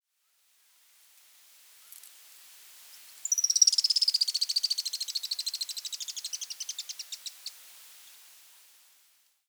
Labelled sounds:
Dusky-tailed Canastero (Pseudasthenes humicola)
- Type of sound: call
- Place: Mahuida - Sendero Guayacan, Chile
- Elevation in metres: 1000
- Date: 2024-04-08 09:30